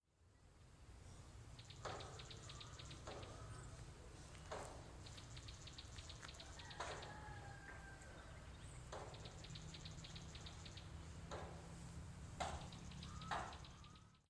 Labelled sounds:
Grey-backed Camaroptera (Camaroptera brevicaudata)
- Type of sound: song
- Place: Embu, Central, Embu County, Kenya
- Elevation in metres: 1400
- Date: 2020-02-06 08:10